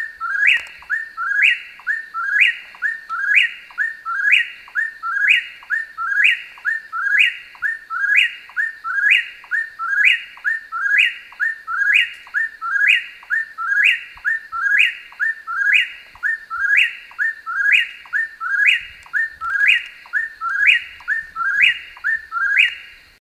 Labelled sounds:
Eastern Whip-poor-will (Antrostomus vociferus)
- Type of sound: song